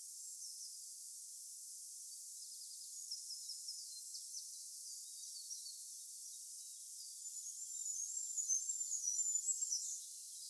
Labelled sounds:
Goldcrest (Regulus regulus)
- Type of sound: song